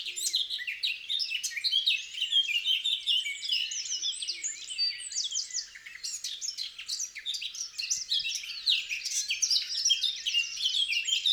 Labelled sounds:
Eurasian Blackcap (Sylvia atricapilla)
- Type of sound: song